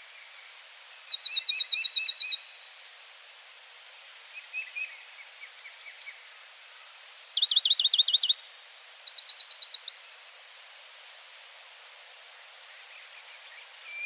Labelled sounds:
Bachman's Sparrow (Peucaea aestivalis)
- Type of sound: song